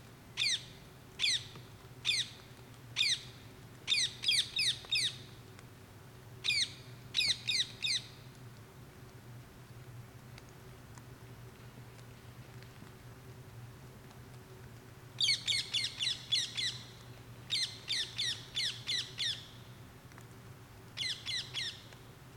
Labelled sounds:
Rose-ringed Parakeet (Psittacula krameri)